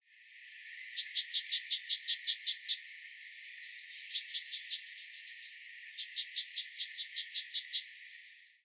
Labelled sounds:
Black-tailed Gnatcatcher (Polioptila melanura)
- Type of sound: Scolding call
- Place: Laughlin, NV: Harrah's-Beachfront, United States
- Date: 2012-01-26 07:31
- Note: Originally identified as Blue-grey Gnatcatcher; id changed to Black-tailed Gnatcatcher following discussion in forum; file still listed as BGGN00126Jan12.mp3. Scolding at something in woody undergrowth; possibly Western Screech-owl; could not find. House Wren also scolding in background